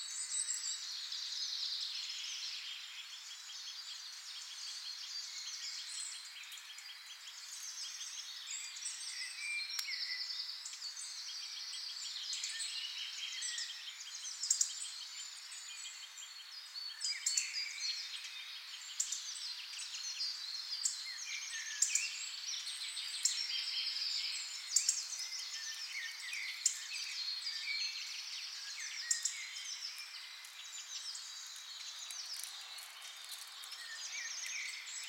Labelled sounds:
Hawfinch (Coccothraustes coccothraustes)